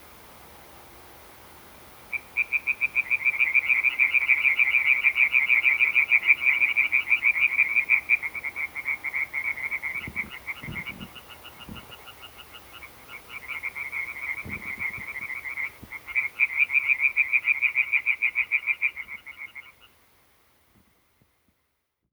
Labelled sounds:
Common Tree Frog (Hyla arborea)